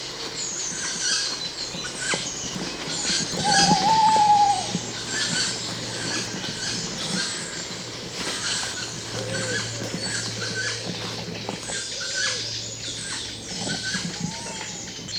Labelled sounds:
Tawny Owl (Strix aluco)
- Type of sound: begging call, call, song
- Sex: male
- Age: juvenile
- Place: Saint-Forget, Yvelines, Île-de-France, France
- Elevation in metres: 100
- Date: 2018-06-10 06:00